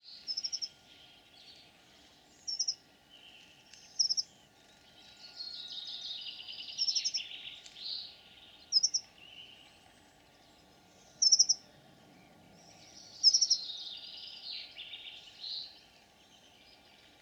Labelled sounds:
Dunnock (Prunella modularis)
- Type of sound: call
- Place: Manoir de St Marc (near Jouy-en-Josas), Yvelines, Île-de-France, France
- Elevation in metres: 150
- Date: 2023-03-11 08:00